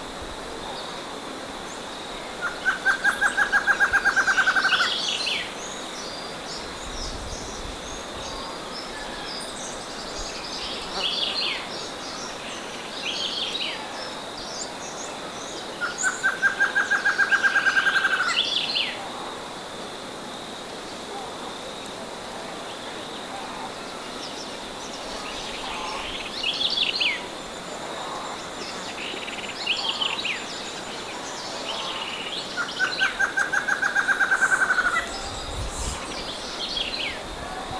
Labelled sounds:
Lined Antshrike (Thamnophilus tenuepunctatus)
- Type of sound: song